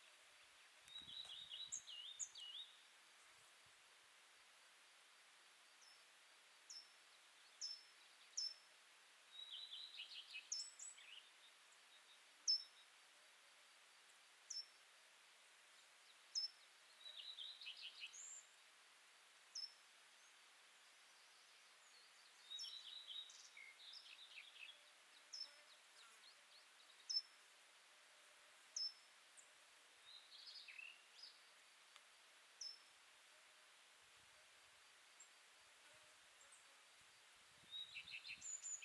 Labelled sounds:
Common Redstart (Phoenicurus phoenicurus)